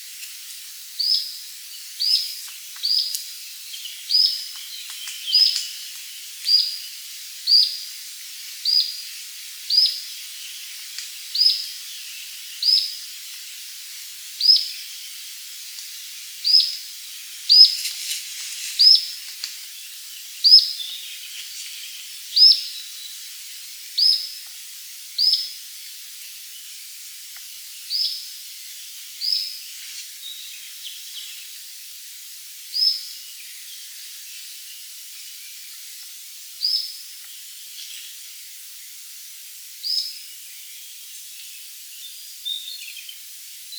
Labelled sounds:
Collared Flycatcher (Ficedula albicollis)
- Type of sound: alarm call
- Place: Zommange, Moselle, Grand Est, France
- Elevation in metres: 240
- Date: 2017-06-04 17:00